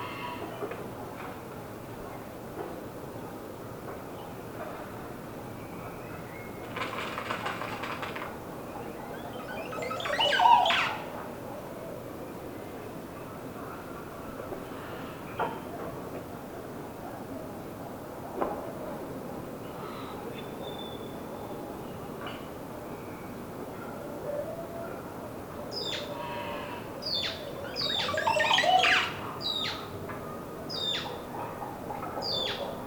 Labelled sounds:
Montezuma Oropendola (Psarocolius montezuma)
- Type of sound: song